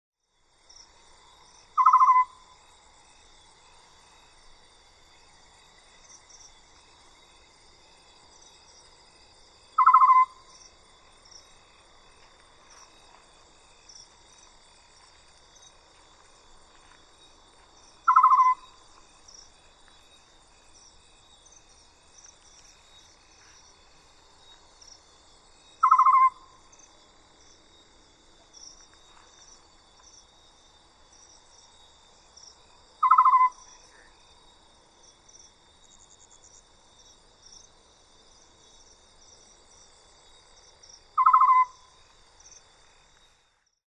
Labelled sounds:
African Scops Owl (Otus senegalensis)
- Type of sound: song
- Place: Shai Hills Resource Reserve, Ghana
- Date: 2022-03-09 20:00